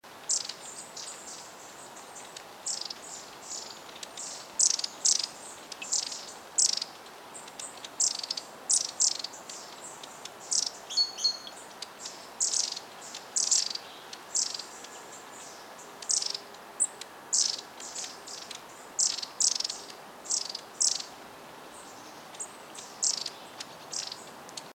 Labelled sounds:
Long-tailed Tit (Aegithalos caudatus)
- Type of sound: call, flight call
- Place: D, NW, LEV, Opladen. Imbacher Weg, Garten und Gartenbrachen, Germany
- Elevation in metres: 80
- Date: 2020-09-30 09:58
- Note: A flock of 14 birds (family ?!) uttering social calls while foraging in tree. Short, high-pitched flight call at 16:80 sec